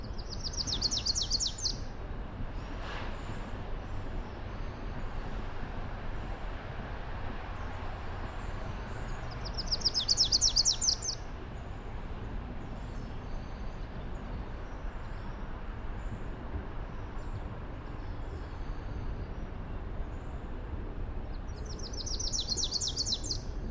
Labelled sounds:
Slate-throated Whitestart (Myioborus miniatus)
- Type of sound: song
- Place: Mex DF entrance Desierto de los Leones, Mexico
- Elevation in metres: 2900
- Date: 2016-06-22 09:00